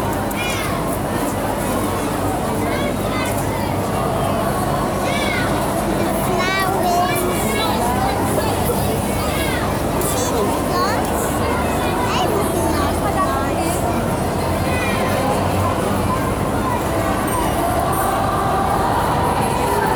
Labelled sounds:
Silver Gull (Chroicocephalus novaehollandiae)
- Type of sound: call